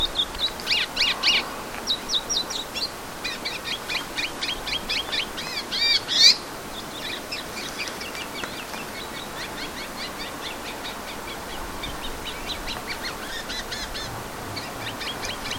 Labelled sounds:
Hawaii Amakihi (Chlorodrepanis virens)
- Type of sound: subsong
- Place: Kipuka Ainahou, Pu'u O'o Trail, Hawaii County, Hawaii, United States
- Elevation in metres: 1800
- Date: 2017-08-19 11:05
- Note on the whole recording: An Amakihi, presumably a Hawaii Amakihi (Chlorodrepanis virens), was clearly viewed as it moved between low trees, and it was quite clearly seen to be singing. Obviously, another unseen bird in nearby tree crowns could potentially have been the source of the song that was recorded immediately after having seen the bird sing. The song is completely different from the regular song of Hawaii Amakihi and was very quiet, so I interpret it as subsong. As no other song type than the regular trills of Hawaii Amakihi has been documented on either Xeno Canto or Macaulay, nor have I found any reference to subsong in this species, I'm not fully convinced that the species identification is fully reliable. Song of a similar type was also recorded four days earlier (XC385389) and another recording from nearby Kipuka 21 has been uploaded as XC384969. SNR≤31dB. Sony PCM-M10 internal microphones with Reinhardt windscreen